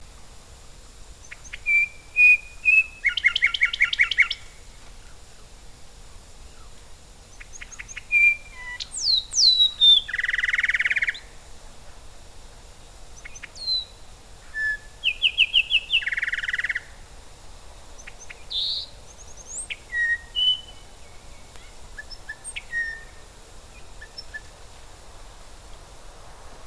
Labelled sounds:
Banded Wren (Thryophilus pleurostictus)
- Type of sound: song
- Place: Tehuantepec, Oaxaca, Mexico
- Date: 2001-03-16 08:30
- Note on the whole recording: ID certainty 100%. (Archiv. tape 123 side A track 45 seq. A)